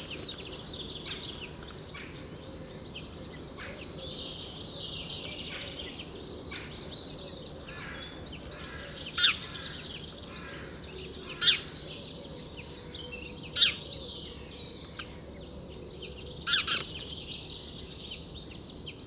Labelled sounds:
House Sparrow (Passer domesticus)